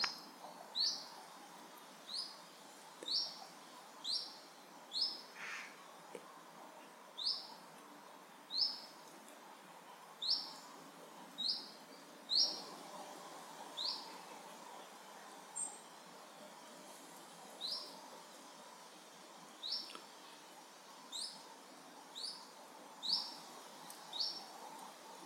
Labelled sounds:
Common Chiffchaff (Phylloscopus collybita)
- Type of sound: call